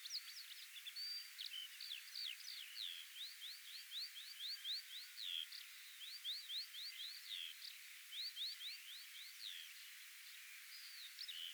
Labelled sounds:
Eurasian Skylark (Alauda arvensis)
- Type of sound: song